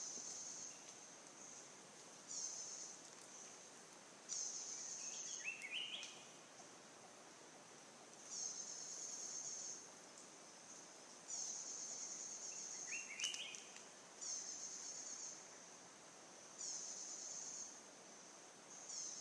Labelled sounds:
Black-crested Bulbul (Rubigula flaviventris)
- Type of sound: song